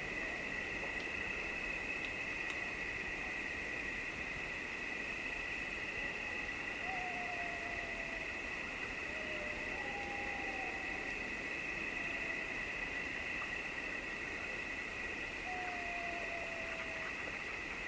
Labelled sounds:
Fea's Petrel (Pterodroma feae)